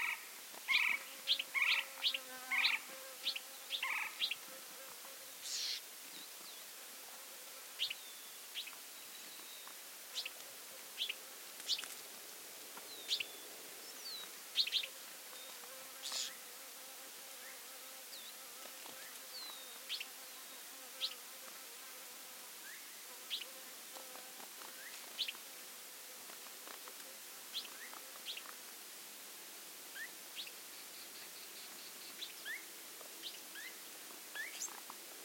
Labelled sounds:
Bewick's Wren (Thryomanes bewickii)